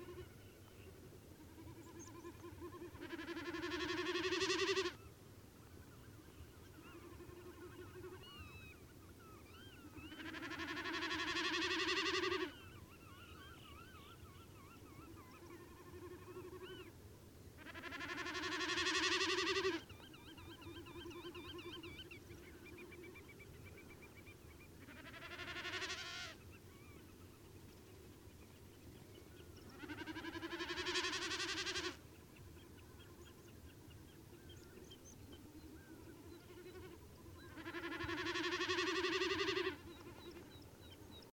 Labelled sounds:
Common Snipe (Gallinago gallinago)
- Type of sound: winnowing sound